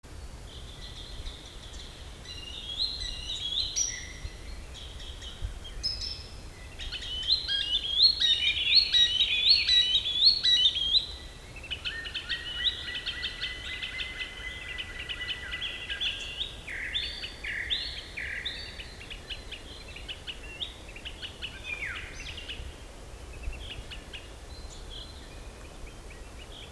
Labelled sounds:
Green Sandpiper (Tringa ochropus)
- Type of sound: call, flight call, song
- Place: Yuksary, Kilemarskiy rayon, Respublika Mariy El, Russian Federation
- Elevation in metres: 100
- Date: 2017-04-28 18:30